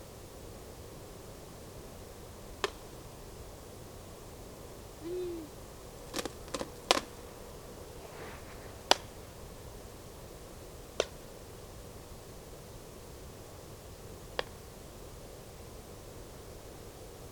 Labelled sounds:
Long-eared Owl (Asio otus)
- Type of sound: female song, song
- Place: Tjele, Viborg Municipality, Central Denmark Region, Denmark
- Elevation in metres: 10
- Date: 2022-02-28 00:30
- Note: Wing-clap